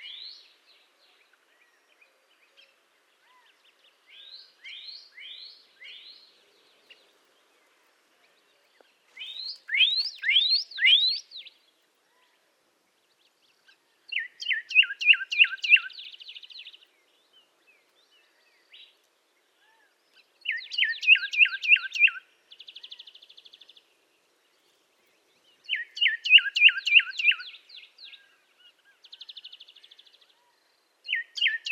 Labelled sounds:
Pyrrhuloxia (Cardinalis sinuatus)
- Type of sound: song